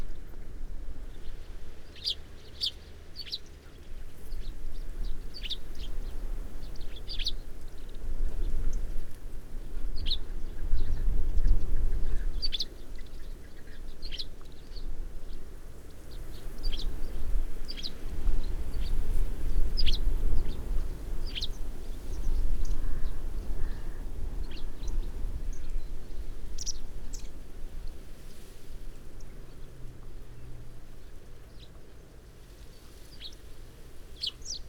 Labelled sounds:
Eurasian Tree Sparrow (Passer montanus)
- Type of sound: call
- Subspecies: montanus
- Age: adult
- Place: Ryedale District (near West Lutton), North Yorkshire, England, United Kingdom
- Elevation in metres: 100
- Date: 2021-11-07 06:55
- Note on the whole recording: Tree sparrow call ... not edited ... background noise